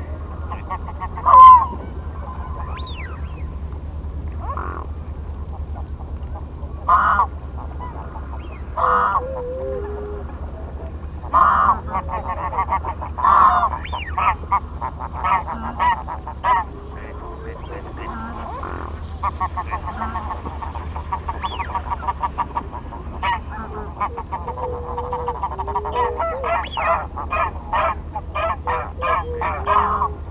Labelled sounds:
Tundra Swan (Cygnus columbianus)